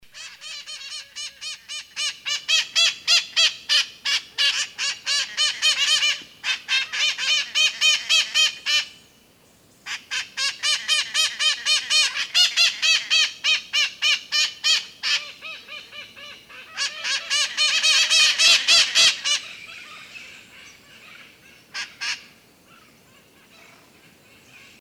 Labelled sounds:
Mitred Parakeet (Psittacara mitratus)
- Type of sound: call
- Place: Jujuy: 4 km WNW monolith in PN Calilegua, Argentina
- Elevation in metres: 1500
- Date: 2000-02-07 06:55
- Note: Tape ref. (B 495-515)